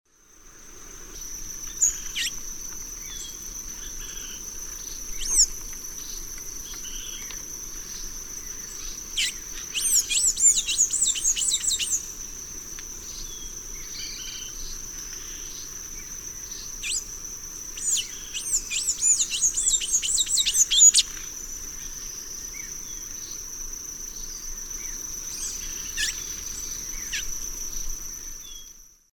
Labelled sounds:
Blue-grey Tanager (Thraupis episcopus)
- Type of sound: call, flight call, song
- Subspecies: coelestis
- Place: Napo: km 11.6 Narupa-Loreto road, Ecuador
- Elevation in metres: 1275